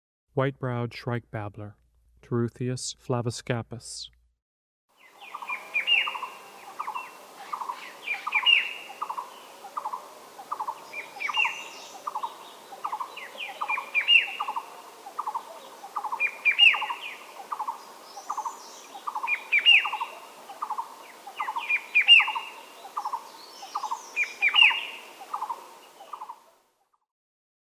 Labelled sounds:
Himalayan Shrike-babbler (Pteruthius ripleyi)
- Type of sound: song
- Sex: male
- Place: Nagarjun Forest Reserve (near Ichangunarayan), Bagmati, Central Region, Nepal
- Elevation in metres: 2000
- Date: 1990-03-25 10:00